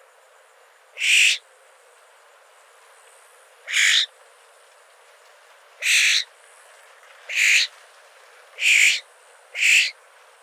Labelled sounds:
Florida Scrub Jay (Aphelocoma coerulescens)
- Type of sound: call